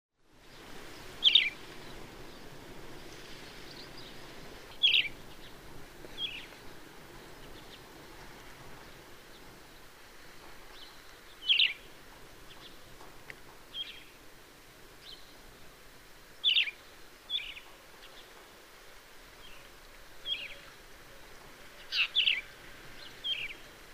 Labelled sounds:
Blackstart (Oenanthe melanura)
- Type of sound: song
- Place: Oman, Mudayy
- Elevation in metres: 550
- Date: 2023-01-24 09:30